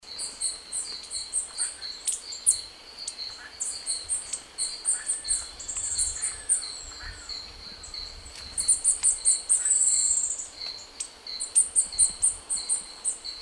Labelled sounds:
Wedge-tailed Jery (Hartertula flavoviridis)
- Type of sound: call
- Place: Ranomafana National Park, Fianarantsoa, Madagascar
- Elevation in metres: 1100
- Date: 2013-12-22 08:30